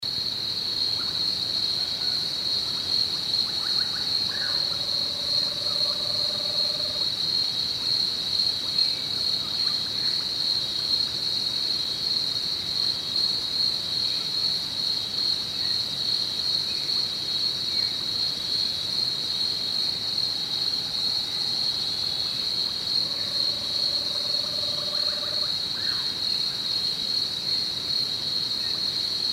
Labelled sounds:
West Peruvian Screech Owl (Megascops roboratus)
- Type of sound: call, song
- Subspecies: roboratus
- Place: Zamora-Chinchipe: E Chito Juntas, Ecuador
- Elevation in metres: 1190
- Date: 2004-02-14 05:57